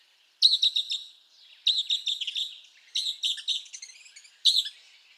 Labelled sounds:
Thick-billed Kingbird (Tyrannus crassirostris)
- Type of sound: call
- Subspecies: crassirostris
- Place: San Pablo Etla, Oaxaca, Mexico
- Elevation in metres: 1700
- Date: 2021-04-09 07:30